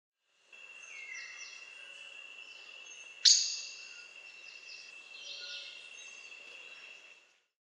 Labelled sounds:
Plain-brown Woodcreeper (Dendrocincla fuliginosa)
- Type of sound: call
- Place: Mozeskreek area, W Suriname, Suriname
- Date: 2014-03-11 08:45